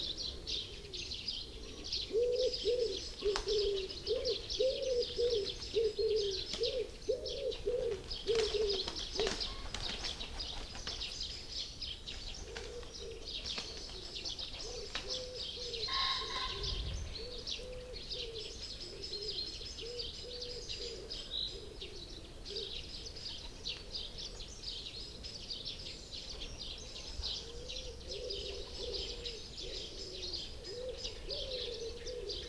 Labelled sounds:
Common Wood Pigeon (Columba palumbus)
- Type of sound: call, song
- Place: Ryedale District (near West Lutton), North Yorkshire, England, United Kingdom
- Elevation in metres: 110
- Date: 2016-03-25 06:40
- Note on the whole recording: Wood pigeon song ..? not filtered ... binaural dummy head ... time edited